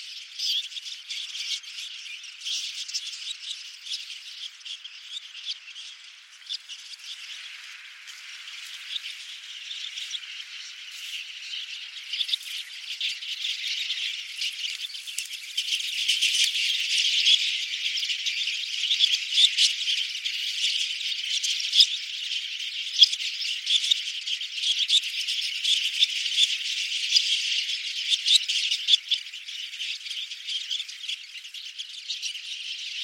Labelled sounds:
Purple Sandpiper (Calidris maritima)